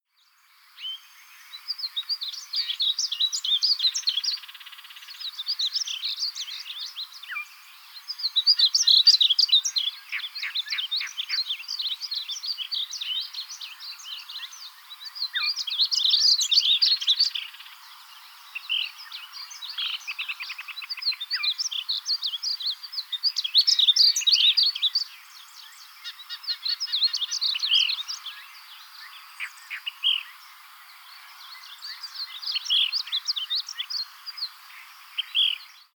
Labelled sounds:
Painted Bunting (Passerina ciris)
- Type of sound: song
- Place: Texas: Kinney County; 5.3 km SE of Brackettville, Tim Ward Ranch, United States
- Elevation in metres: 340
- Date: 2015-05-02 08:30